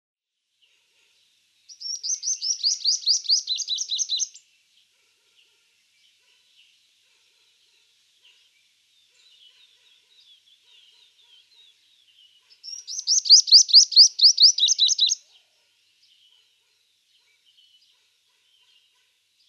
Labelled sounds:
Purple Sunbird (Cinnyris asiaticus)
- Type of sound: Song
- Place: Mohan area, Corbett NP buffer zone, Uttarakhand, India
- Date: 2019-04-09 05:45